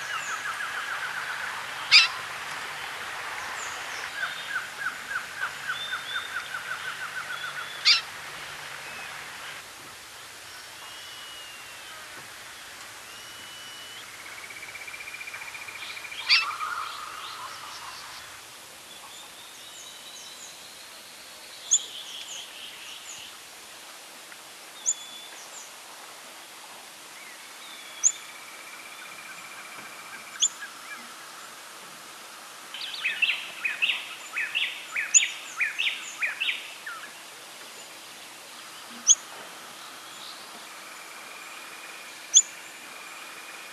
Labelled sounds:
Crimson-fronted Cardinal (Paroaria baeri)
- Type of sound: call